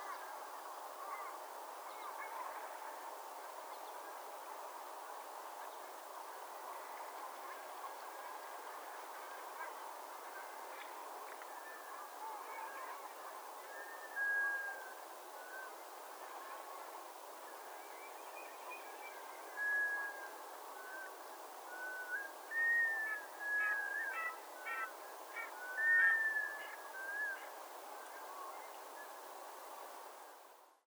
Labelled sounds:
Black Scoter (Melanitta americana)
- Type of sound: call